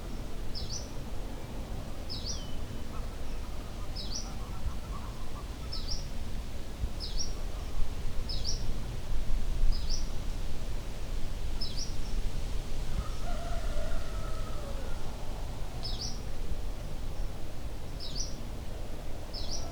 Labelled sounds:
Hume's Leaf Warbler (Phylloscopus humei)
- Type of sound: call